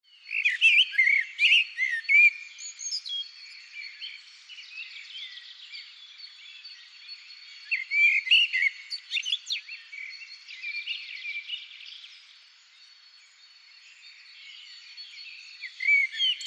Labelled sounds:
Common Blackbird (Turdus merula)
- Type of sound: song
- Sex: male
- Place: Myllypuro, Helsinki, Uusimaa, Finland
- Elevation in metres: 20
- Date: 2020-05-04 04:50